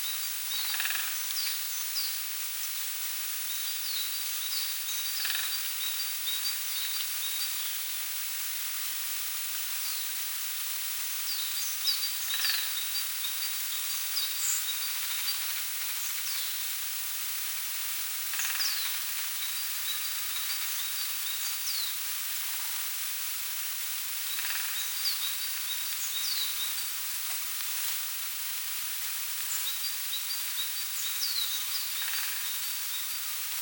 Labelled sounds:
Great Spotted Woodpecker (Dendrocopos major)
- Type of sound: drumming